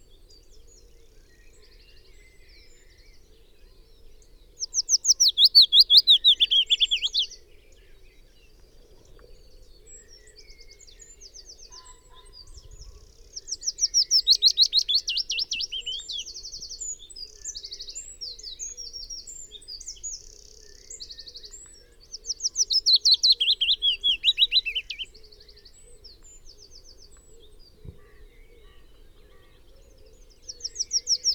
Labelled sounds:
Willow Warbler (Phylloscopus trochilus)
- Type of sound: song